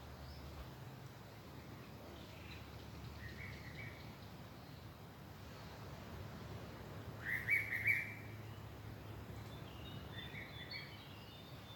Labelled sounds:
Rainbow Pitta (Pitta iris)
- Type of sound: song